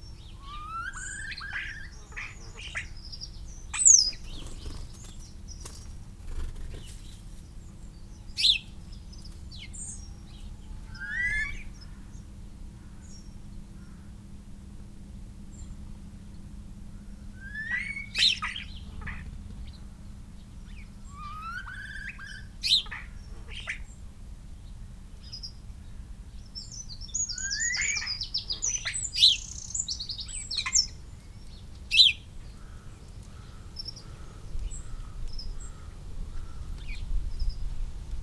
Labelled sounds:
Common Starling (Sturnus vulgaris)